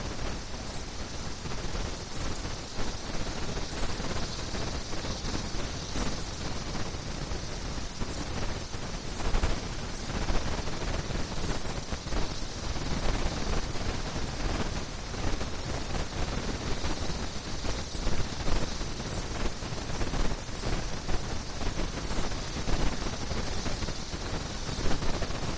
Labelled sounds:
Orange-crowned Oriole (Icterus auricapillus)
- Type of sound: call